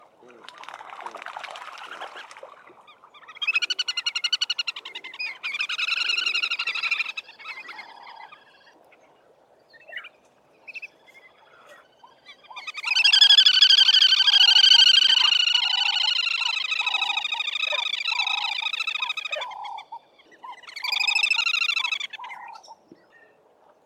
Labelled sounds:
Little Grebe (Tachybaptus ruficollis)
- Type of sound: call
- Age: adult
- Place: Makana Local Municipality (near Grahamstown), Western District, Eastern Cape, South Africa
- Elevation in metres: 550
- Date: 2021-04-16 09:00
- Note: Grebe calling from the water behind call reeds on the edge of a large dam